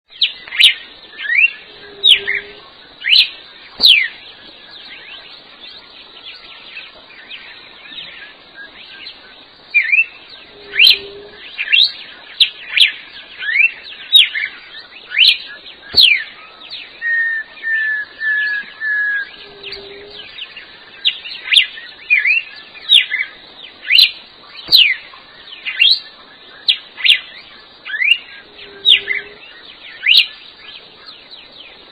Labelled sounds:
Red-cowled Cardinal (Paroaria dominicana)
- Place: Fazenda Lajes - Juazeiro-BA, Brazil
- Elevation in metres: 420
- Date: 2010-03-14 05:20